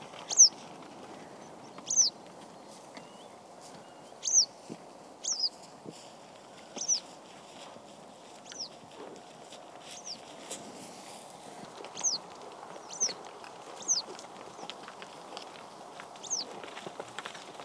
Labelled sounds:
Western Yellow Wagtail (Motacilla flava)
- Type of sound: flight call
- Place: Degernäs, Umeå, Västerbottens län, Sweden
- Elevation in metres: 10
- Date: 2017-08-31 11:00
- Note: Flushed by grazing cattle